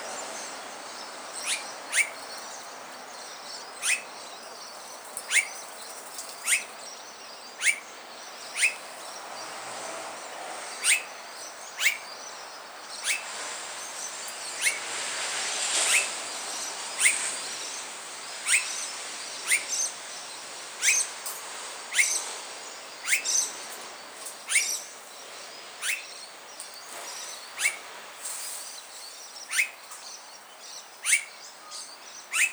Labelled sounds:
Blue-faced Honeyeater (Entomyzon cyanotis)
- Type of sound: begging call